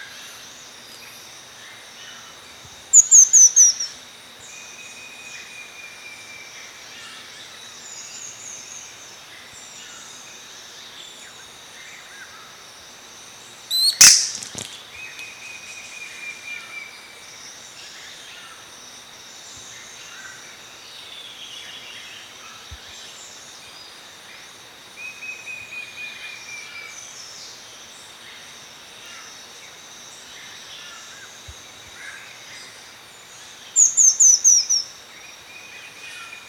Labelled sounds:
Pin-tailed Manakin (Ilicura militaris)
- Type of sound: song